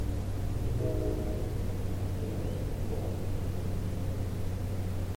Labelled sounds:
Swainson's Thrush (Catharus ustulatus)
- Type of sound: flight call, nocturnal flight call, nfc
- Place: Dover, Kent County, Delaware, United States
- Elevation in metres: 10
- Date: 2016-05-10 22:00